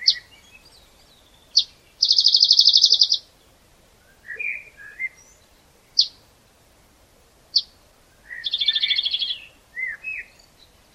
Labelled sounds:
Eastern Bonelli's Warbler (Phylloscopus orientalis)